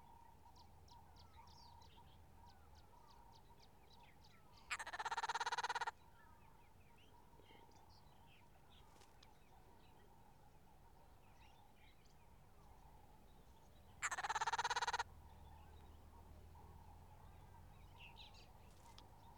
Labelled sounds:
Green Wood Hoopoe (Phoeniculus purpureus)